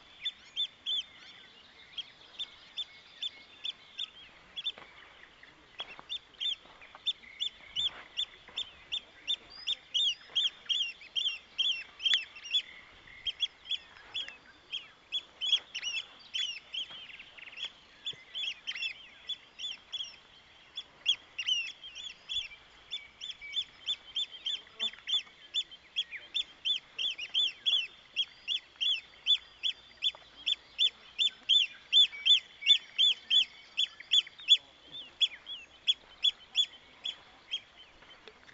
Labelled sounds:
Eurasian Oystercatcher (Haematopus ostralegus)